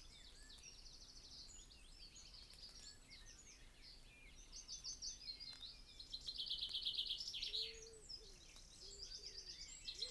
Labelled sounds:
Common Chaffinch (Fringilla coelebs)
- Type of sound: song